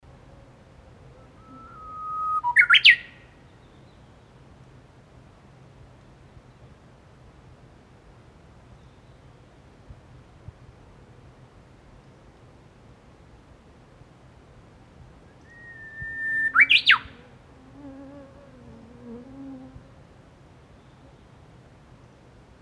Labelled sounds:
Japanese Bush Warbler (Horornis diphone)
- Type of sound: song
- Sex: male
- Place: Kunashir Is., Sahalinskaya oblast', Russian Federation
- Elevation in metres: 70
- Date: 2013-07-17 21:30
- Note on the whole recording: record without editing